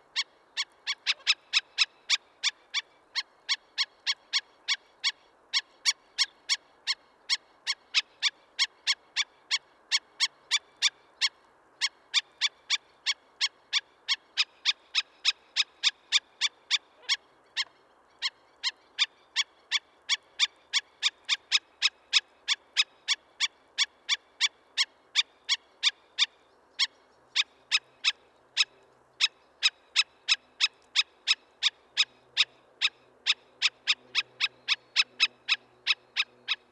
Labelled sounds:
Black-necked Stilt (Himantopus mexicanus)
- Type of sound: alarm call